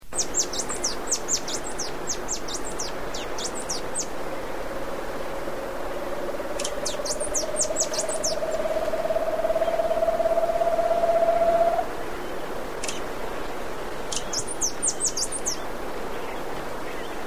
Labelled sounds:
Tyrian Metaltail (Metallura tyrianthina)
- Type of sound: song
- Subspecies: smaragdinicollis
- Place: Río Milluni low camp, near Titi Amaya; Inquisivi, La Paz, Bolivia
- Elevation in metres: 3100
- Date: 1993-11-21 7:00